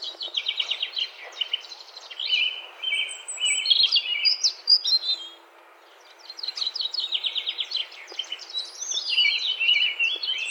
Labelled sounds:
Song Thrush (Turdus philomelos)
- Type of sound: song